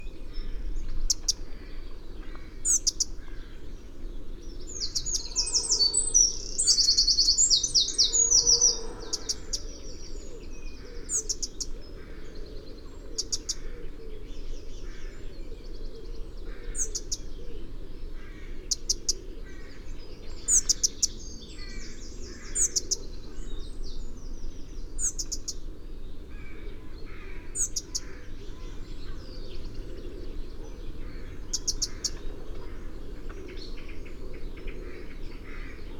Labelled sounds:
Spotted Flycatcher (Muscicapa striata)
- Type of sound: call
- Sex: male
- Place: Ryedale District (near West Lutton), North Yorkshire, England, United Kingdom
- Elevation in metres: 100
- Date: 2010-07-13 06:45
- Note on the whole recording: Spotted flycatcher calls ... not filtered ... parabolic